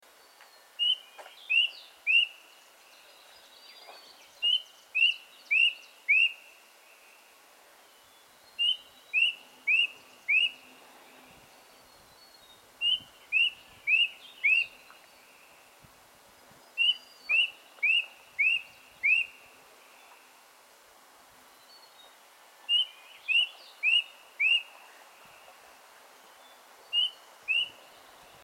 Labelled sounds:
Rusty-breasted Cuckoo (Cacomantis sepulcralis)
- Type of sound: song
- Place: Luzon; Mt. Polis, Philippines
- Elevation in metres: 1900
- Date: 2010-04-12
- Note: Same bird as XC270012